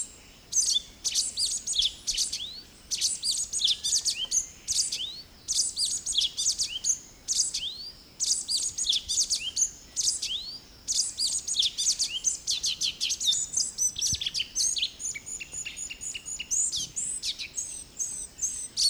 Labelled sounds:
Ochre-breasted Tanager (Chlorothraupis stolzmanni)
- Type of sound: song